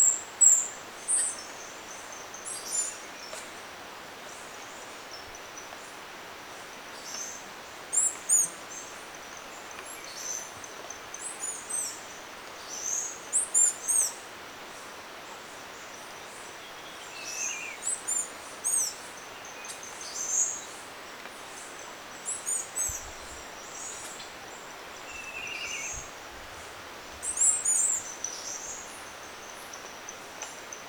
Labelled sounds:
Glistening-green Tanager (Chlorochrysa phoenicotis)
- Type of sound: song